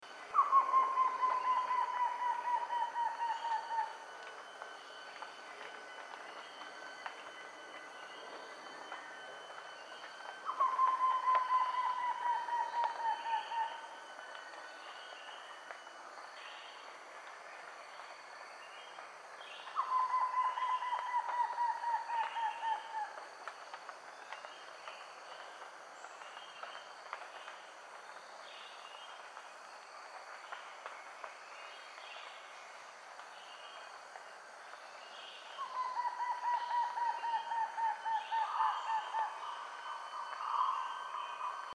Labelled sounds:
Diard's Trogon (Harpactes diardii)
- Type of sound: song
- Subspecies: sumatranus
- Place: Taman Negara: Merapoh entrance road, Pahang, Malaysia
- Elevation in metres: 180
- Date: 2016-08-26 08:25